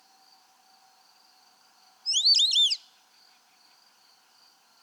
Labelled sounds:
White-faced Whistling Duck (Dendrocygna viduata)
- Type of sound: nocturnal flight call
- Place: Panazol, Haute-Vienne, Nouvelle-Aquitaine, France
- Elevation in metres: 300
- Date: 2021-06-13 01:10